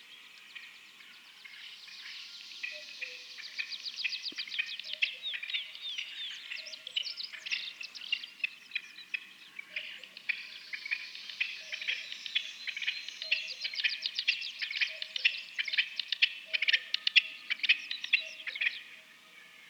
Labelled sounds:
Rock Partridge (Alectoris graeca)
- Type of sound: subsong